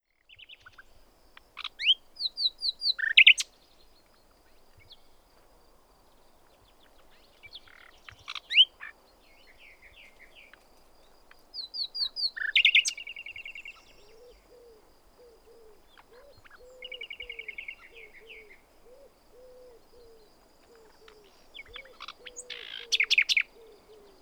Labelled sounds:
Common Nightingale (Luscinia megarhynchos)
- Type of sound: song
- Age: adult
- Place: Comarca de Ávila (near Monsalupe), Ávila, Castile and León, Spain
- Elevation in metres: 1000
- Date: 2023-05-11 18:30